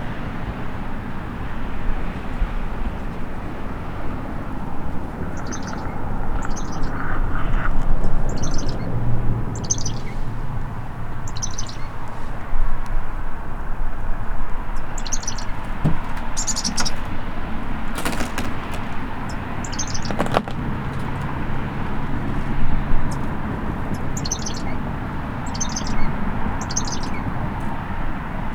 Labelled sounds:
Black-capped Chickadee (Poecile atricapillus)